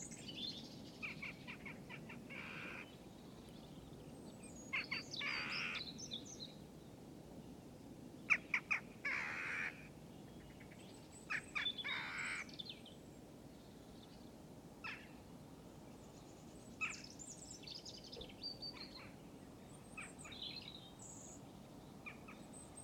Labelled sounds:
Western Jackdaw (Coloeus monedula)
- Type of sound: flight call
- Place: Genêts, Manche, Normandie, France
- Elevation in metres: 10
- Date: 2022-02-11 09:00